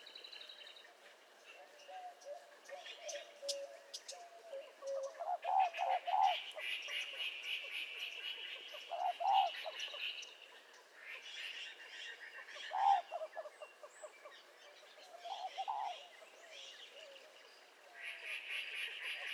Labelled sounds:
Inca Dove (Columbina inca)